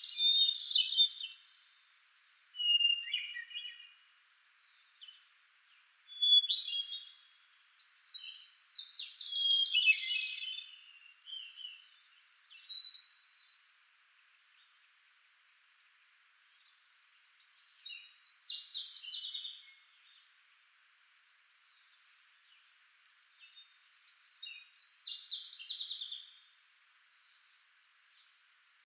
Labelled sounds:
Hermit Thrush (Catharus guttatus)
- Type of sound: song